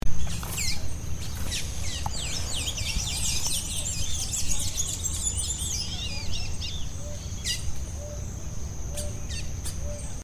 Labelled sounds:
Blue-grey Tanager (Thraupis episcopus)
- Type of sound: song
- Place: Parque deportivo, Ibague, Tolima, Colombia
- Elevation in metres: 1100
- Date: 2013-09-02 11:09